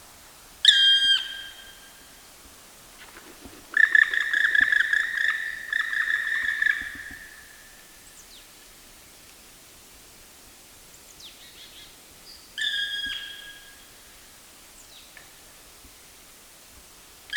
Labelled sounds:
Black Woodpecker (Dryocopus martius)